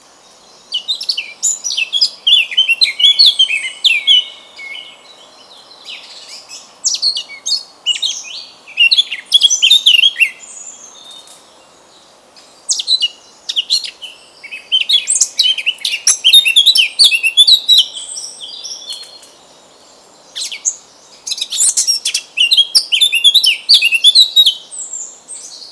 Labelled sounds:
Eurasian Blackcap (Sylvia atricapilla)
- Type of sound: song